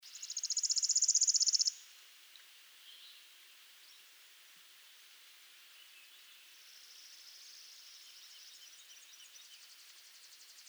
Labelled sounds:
Palm Warbler (Setophaga palmarum)
- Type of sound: song
- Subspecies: palmarum
- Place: Pipeline Mainline Road, Fort Nelson, British Columbia, Canada
- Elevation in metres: 300
- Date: 2014-06-17 08:50
- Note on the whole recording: Individual No 3 recorded here today, 2nd recording of it